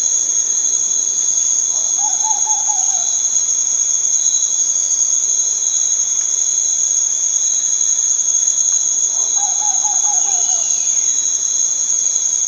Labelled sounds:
Black-billed Koel (Eudynamys melanorhynchus)
- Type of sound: call